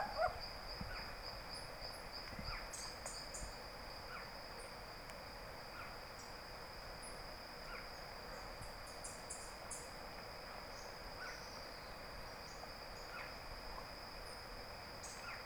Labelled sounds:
Short-tailed Antthrush (Chamaeza campanisona)
- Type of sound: song